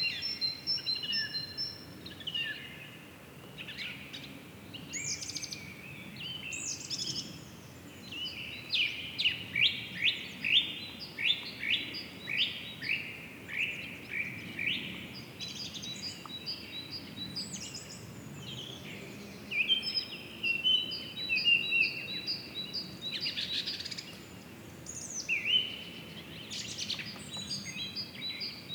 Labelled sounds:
Song Thrush (Turdus philomelos)
- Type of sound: song